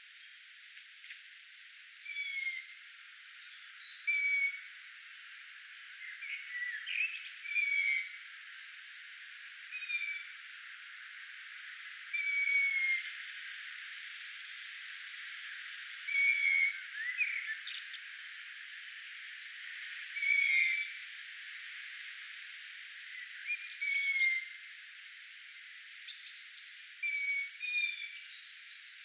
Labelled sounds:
Long-eared Owl (Asio otus)
- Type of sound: begging call